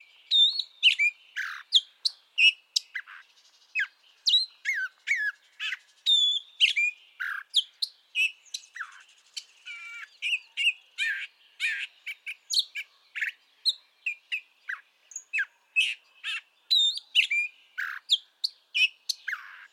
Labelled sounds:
Ocellated Thrasher (Toxostoma ocellatum)
- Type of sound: song
- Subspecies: villai
- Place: San Pablo Etla, Oaxaca, Mexico
- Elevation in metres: 1700
- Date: 2021-04-09 08:00